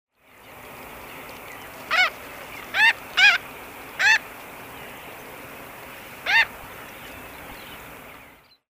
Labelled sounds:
Marbled Godwit (Limosa fedoa)
- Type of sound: call
- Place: J Street Marina, Chula Vista, San Diego Co, California, United States
- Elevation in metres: 0
- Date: 2020-05-13 06:25
- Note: flock of twelve on mudflats